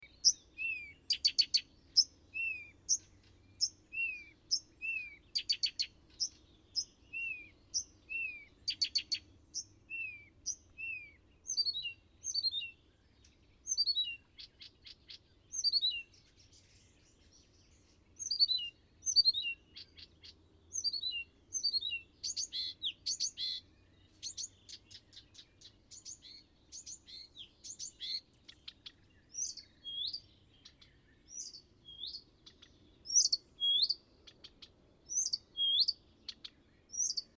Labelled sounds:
Blyth's Reed Warbler (Acrocephalus dumetorum)
- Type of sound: song
- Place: Lier, Buskerud, Norway
- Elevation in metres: 20
- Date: 2007-06-08 01:00